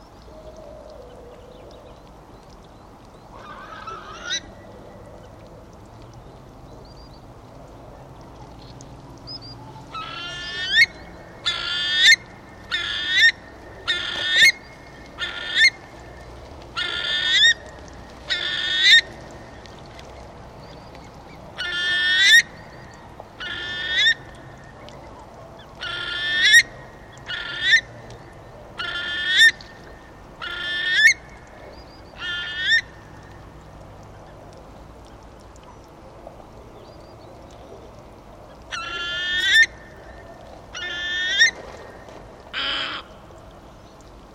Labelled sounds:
Eurasian Curlew (Numenius arquata)
- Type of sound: call